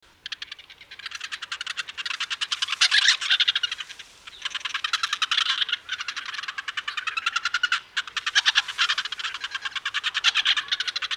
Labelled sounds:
Marabou Stork (Leptoptilos crumenifer)
- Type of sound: call
- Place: Lake Awassa, Ethiopia
- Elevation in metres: 1700
- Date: 2015-01-08 13:30
- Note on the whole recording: calls from large (about 80% adult size) nestlings in a small colony over the cabins of the Wabe Shabelle hotel adjacent to the lake